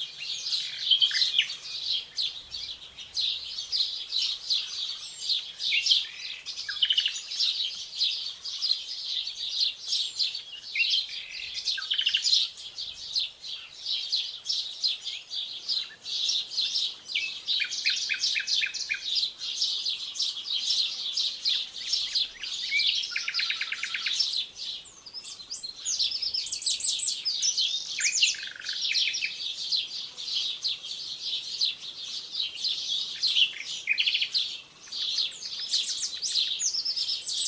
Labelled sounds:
House Sparrow (Passer domesticus)